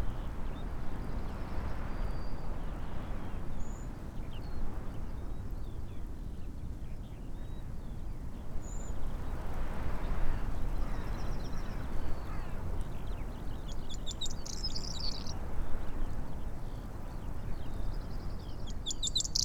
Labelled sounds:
Corn Bunting (Emberiza calandra)